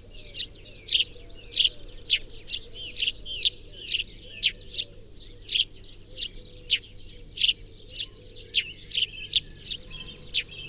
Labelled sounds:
Eurasian Tree Sparrow (Passer montanus)
- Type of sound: call